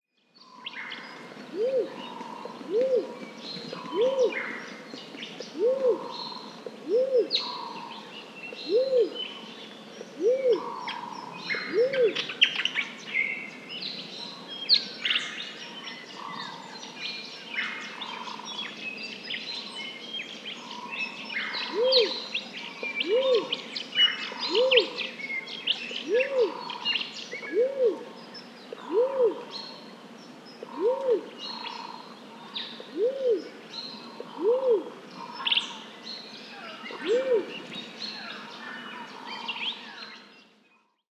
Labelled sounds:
Crested Pigeon (Ocyphaps lophotes)
- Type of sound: song
- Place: Duck Creek, Bogan Shire Council, New South Wales, Australia
- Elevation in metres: 160
- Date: 2020-09-01 09:00